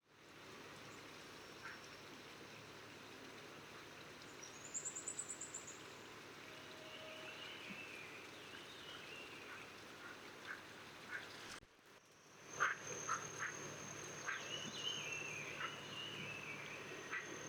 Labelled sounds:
Banasura Laughingthrush (Montecincla jerdoni)
- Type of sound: call
- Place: Wayanad (near Vellarimala), Kerala, India
- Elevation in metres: 1600
- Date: 2023-08-30 16:00